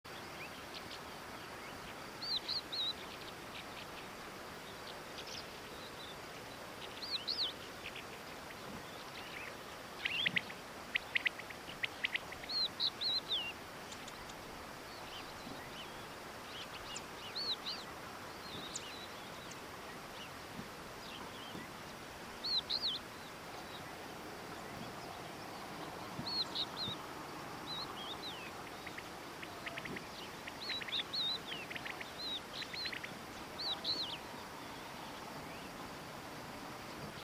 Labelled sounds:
Common Quail (Coturnix coturnix)
- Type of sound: song
- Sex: male
- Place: brazo del este, sevilla, andalucía, Spain
- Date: 2015-08-01
- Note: Varios machos cantando en una zona donde no es habitual oír tantos. Se supone que debe ser un grupo migratorio. Este ecosistema consiste en una serie de arrozales, sus canales de irrigación y algunas zonas esteparias. Sobre todo en los canales hay una gran cantidad de vegetación asociada al agua y gran diversidad de aves palustres